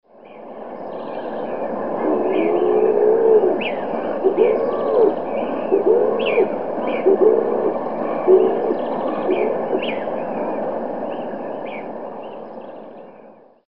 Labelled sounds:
Chilean Pigeon (Patagioenas araucana)
- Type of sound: call
- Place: PN Lago Puelo, Chubut, Argentina
- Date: 2001-11-30